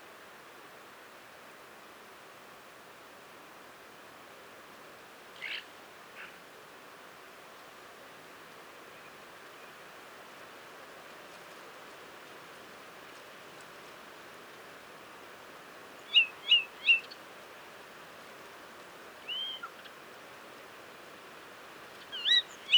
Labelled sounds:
Common Starling (Sturnus vulgaris)
- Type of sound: song